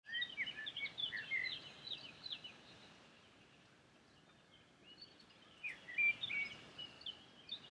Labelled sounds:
Common Blackbird (Turdus merula)
- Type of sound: song
- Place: Ascona, Locarno, Ticino, Switzerland
- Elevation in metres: 190
- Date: 2017-05-31 10:30